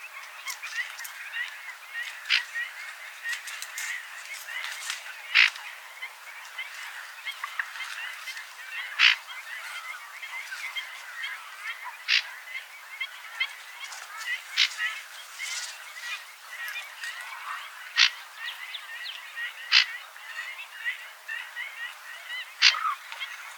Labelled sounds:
Eurasian Reed Warbler (Acrocephalus scirpaceus)
- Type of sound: call